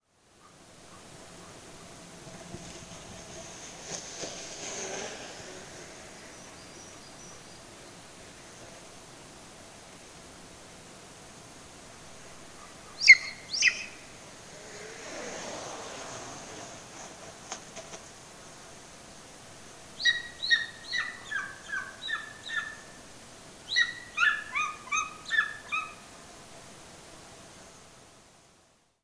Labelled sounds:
Golden Eagle (Aquila chrysaetos)
- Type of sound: alarm call, call
- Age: adult
- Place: Arrondissement d'Ajaccio (near Évisa), Corse-du-Sud, Corsica, France
- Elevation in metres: 1400
- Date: 2022-05-20 15:30
- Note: Recorded with an SM micro, gain +18dB. A Bearded Vulture is pursuing a Golden Eagle who lands on a tree and "bark". You can hear the feathers sound. Incredible scene !